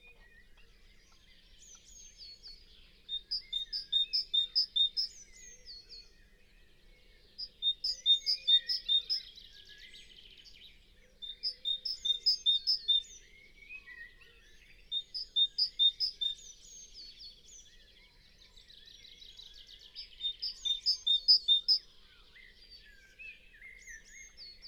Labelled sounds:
Great Tit (Parus major)
- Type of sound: song